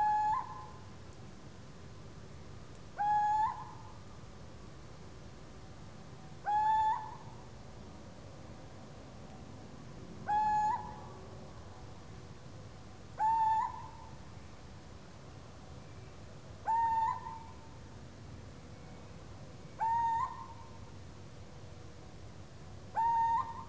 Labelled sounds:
Little Owl (Athene noctua)
- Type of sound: song